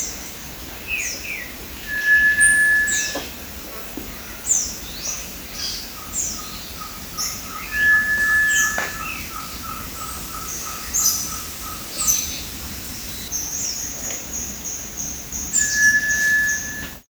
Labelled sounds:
Cinereous Tinamou (Crypturellus cinereus)
- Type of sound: song